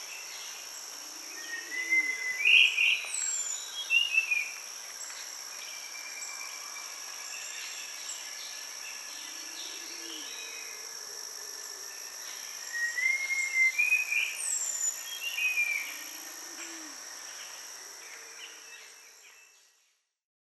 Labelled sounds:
Spot-winged Thrush (Geokichla spiloptera)